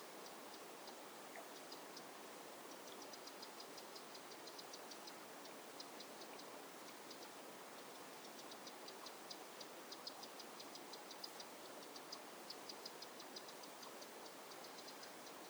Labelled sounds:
Eurasian Wren (Troglodytes troglodytes)
- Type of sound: call